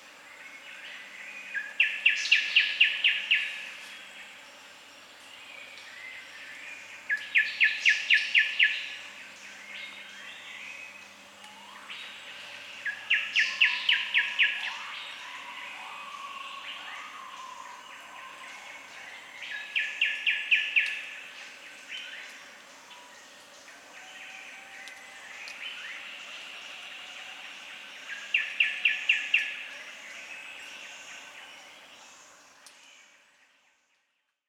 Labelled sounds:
Pin-striped Tit-Babbler (Mixornis gularis)